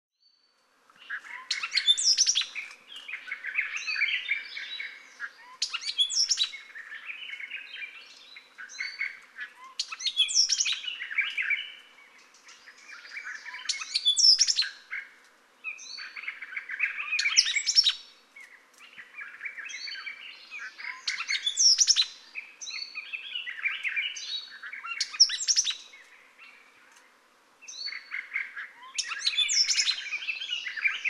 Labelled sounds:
Anchieta's Sunbird (Anthreptes anchietae)
- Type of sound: song
- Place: Escarpment road, Northern Province, Zambia
- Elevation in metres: 1400
- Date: 2016-09-15 06:30
- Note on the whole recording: Bird not seen, ID by James Bradley. Recorded in Miombo at the edge of 'mushitu' riverine forest